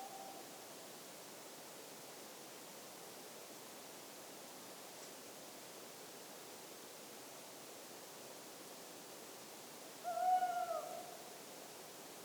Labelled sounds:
Tawny Owl (Strix aluco)
- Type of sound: song